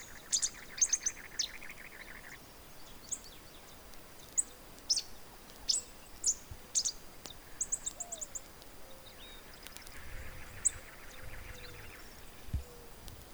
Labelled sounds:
Botteri's Sparrow (Peucaea botterii)
- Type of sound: song